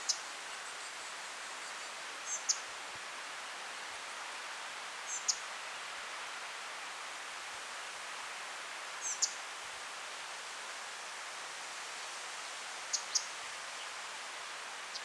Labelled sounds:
Spotted Flycatcher (Muscicapa striata)
- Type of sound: song
- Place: Falsterbo, LKV skogen (LKV old military forest area) towards Ängsnäset, Sweden
- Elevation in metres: 1
- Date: 2010-07-21 18:23